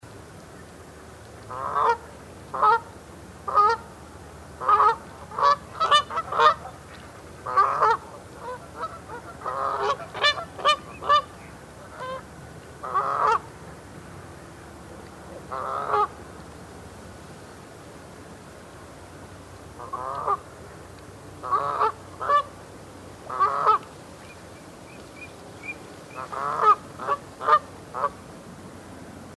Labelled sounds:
Canada Goose (Branta canadensis)
- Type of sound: call
- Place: Linton Ponds, Northumberland, United Kingdom
- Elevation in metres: 25
- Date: 2011-02-08 10:30